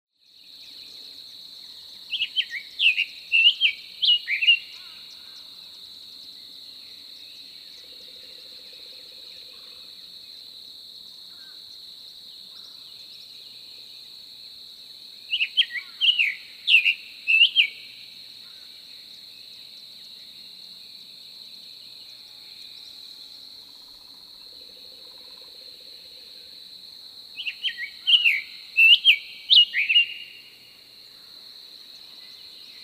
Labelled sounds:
Summer Tanager (Piranga rubra)
- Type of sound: song
- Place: western Apalachicola National Forest, Florida, United States
- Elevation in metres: 20
- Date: 2012-04-15 06:19